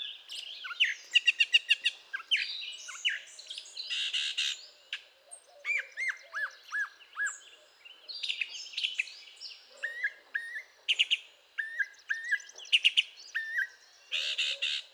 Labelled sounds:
Ocellated Thrasher (Toxostoma ocellatum)